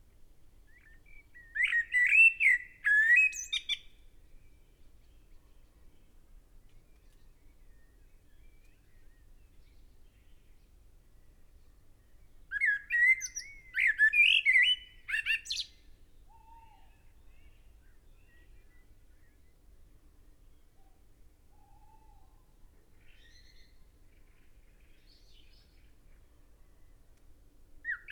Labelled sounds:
Common Blackbird (Turdus merula)
- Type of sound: song